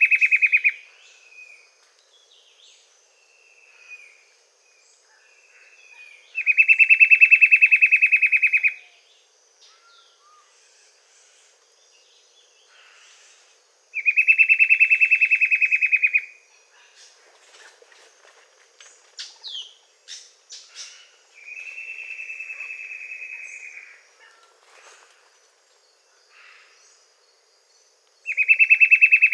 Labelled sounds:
Tapajos Fire-eye (Pyriglena similis)
- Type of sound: song